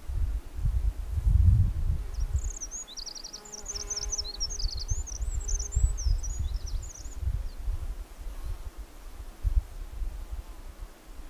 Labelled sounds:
Eurasian Wren (Troglodytes troglodytes)
- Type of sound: song